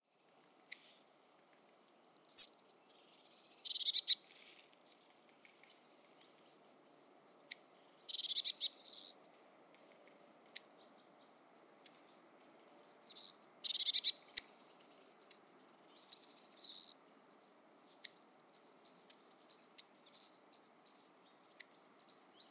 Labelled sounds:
Hawfinch (Coccothraustes coccothraustes)
- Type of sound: song
- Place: Baggböle, Umeå, Västerbottens län, Sweden
- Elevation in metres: 10
- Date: 2022-04-04 07:00